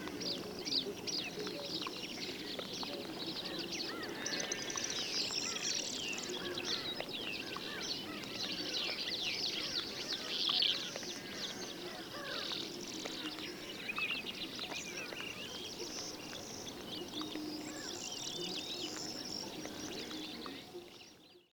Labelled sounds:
Pin-tailed Sandgrouse (Pterocles alchata)
- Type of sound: call